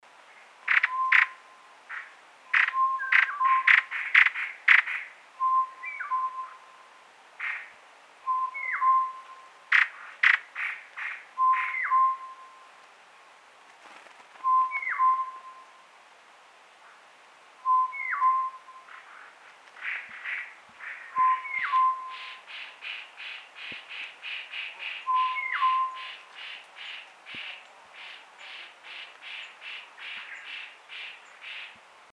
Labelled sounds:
East Coast Boubou (Laniarius sublacteus)
- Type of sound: song
- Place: Arabuko-Sokoke Forest, Kenya
- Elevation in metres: 60
- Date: 2018-12-05 09:42